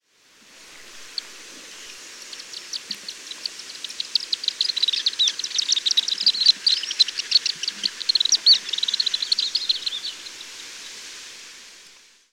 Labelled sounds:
American Black Swift (Cypseloides niger)
- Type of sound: call
- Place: Parque Natural Mexiquillo, Durango, Mexico
- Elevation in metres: 2600
- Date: 2015-06-04 07:30
- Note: Up to 14 Black Swifts foraging near the waterfall